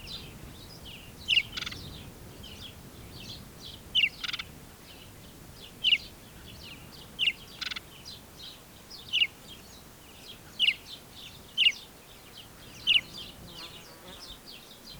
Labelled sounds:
Desert Sparrow (Passer simplex)